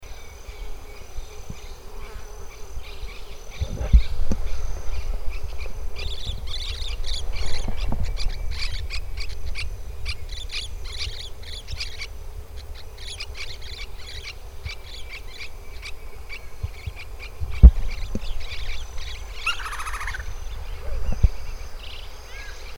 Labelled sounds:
Pileated Parrot (Pionopsitta pileata)
- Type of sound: call, song
- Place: Forestal Belga (Cruce Caballero), San Pedro, Misiones, Argentina
- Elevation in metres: 420
- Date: 2019-10-13 10:00
- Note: BLL520-30 "AVES ARGENTINAS/AOP Inventario Fauna"